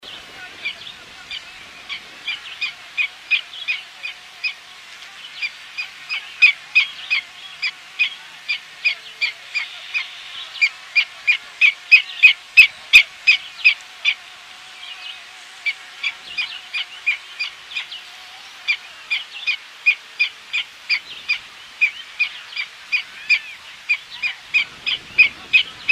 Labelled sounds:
Greater Yellowlegs (Tringa melanoleuca)
- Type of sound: call
- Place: Praia do Vargas - Araruama - RJ, Brazil
- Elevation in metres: 15
- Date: 2007-12-16 09:00